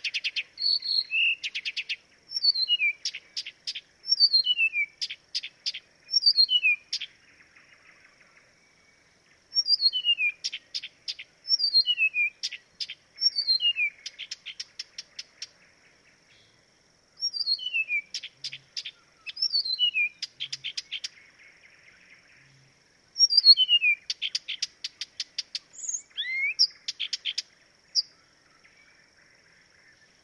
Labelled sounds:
Blyth's Reed Warbler (Acrocephalus dumetorum)
- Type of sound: song